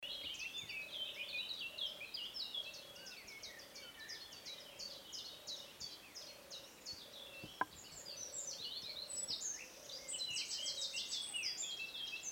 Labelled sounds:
European Turtle Dove (Streptopelia turtur)
- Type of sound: song
- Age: adult
- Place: Belval-en-Argonne, Marne, Grand Est, France
- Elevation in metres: 160
- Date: 2020-05-24 10:00